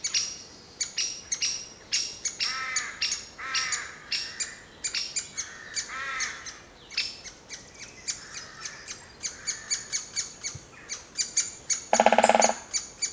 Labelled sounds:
Great Spotted Woodpecker (Dendrocopos major)
- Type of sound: call, drumming
- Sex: female, male
- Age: juvenile
- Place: Ryedale District (near West Heslerton), North Yorkshire, England, United Kingdom
- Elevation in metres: 170
- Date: 2014-06-13 06:40
- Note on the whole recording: Great spotted woodpecker calls and drumming ... close to nest site ... not filtered ... Olympus LS 11 integral mics ... fastened to branch ... time edited